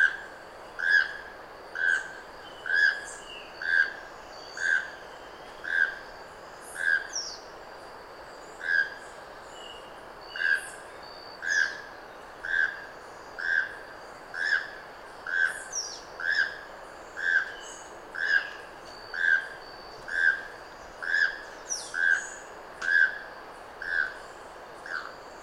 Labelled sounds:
Choco Toucan (Ramphastos brevis)
- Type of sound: song